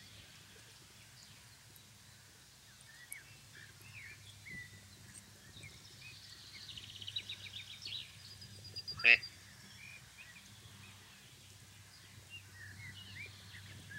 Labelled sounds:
Gadwall (Mareca strepera)
- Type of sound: call